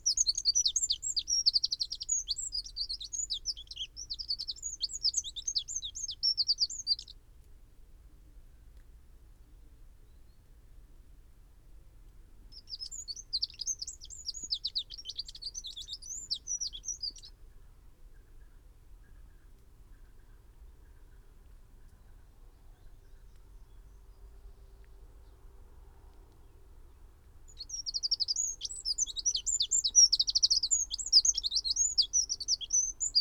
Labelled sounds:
Eurasian Wren (Troglodytes troglodytes)